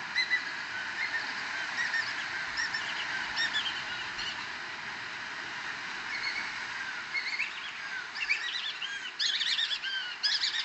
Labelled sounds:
Barolo Shearwater (Puffinus baroli)